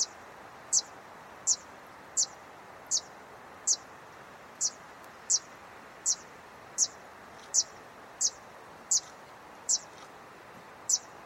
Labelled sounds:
Zitting Cisticola (Cisticola juncidis)
- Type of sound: song